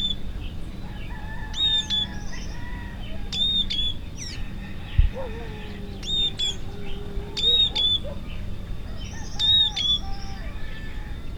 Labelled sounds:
Southern Beardless Tyrannulet (Camptostoma obsoletum)
- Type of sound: song